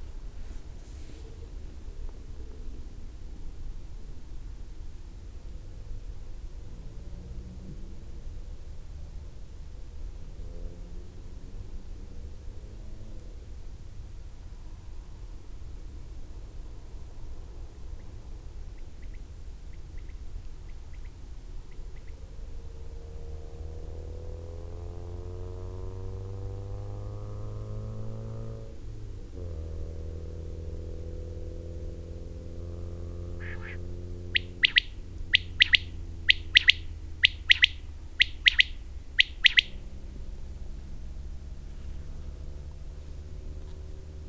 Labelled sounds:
Common Quail (Coturnix coturnix)
- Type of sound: song